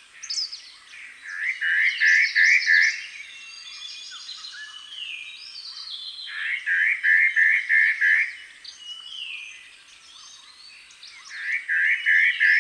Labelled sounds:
Spot-breasted Parrotbill (Paradoxornis guttaticollis)
- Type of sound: song